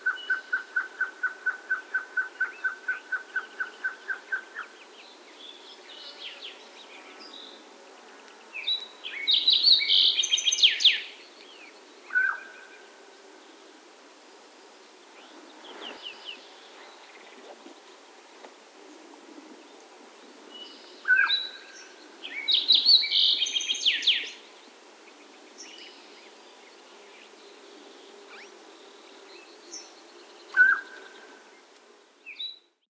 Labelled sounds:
Mountain Quail (Oreortyx pictus)
- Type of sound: call